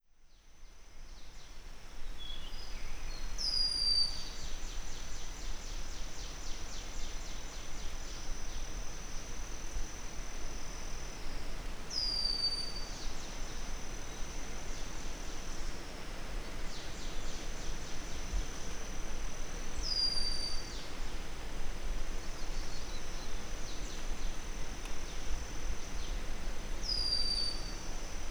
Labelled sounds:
Malayan Whistling Thrush (Myophonus robinsoni)
- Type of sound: call
- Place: Fraser's Hill, Pahang, Malaysia
- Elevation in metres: 1200
- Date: 2022-12-16 07:30
- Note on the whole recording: Bird calling from gully with shady streambed near old gatehouse at dawn